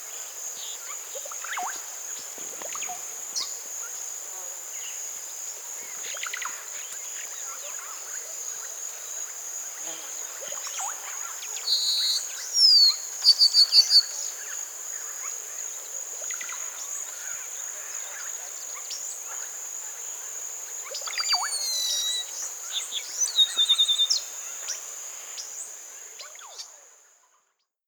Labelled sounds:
Yellow-hooded Blackbird (Chrysomus icterocephalus)
- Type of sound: song